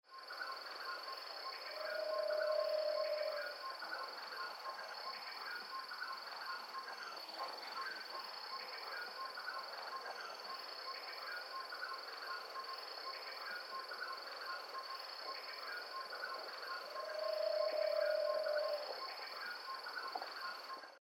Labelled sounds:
Yellow-spotted Barbet (Buccanodon duchaillui)
- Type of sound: song
- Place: Buhoma, Bwindi Impenetrable Forest, Uganda
- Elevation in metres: 1500
- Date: 2015-03-01 10:07